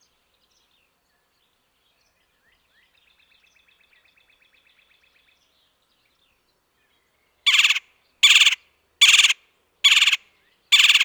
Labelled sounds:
Golden-fronted Woodpecker (Melanerpes aurifrons)